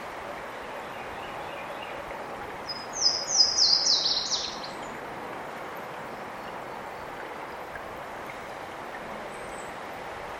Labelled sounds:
Louisiana Waterthrush (Parkesia motacilla)
- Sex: male
- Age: adult
- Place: Harrison Township (near Harrison), Hamilton County, Ohio, United States
- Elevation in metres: 240
- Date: 2023-05-02 10:50
- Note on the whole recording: Singing from ravine along creekbed in deciduous woodland